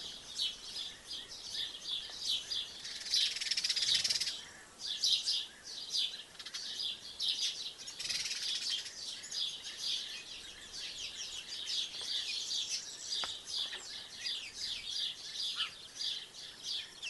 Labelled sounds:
House Sparrow (Passer domesticus)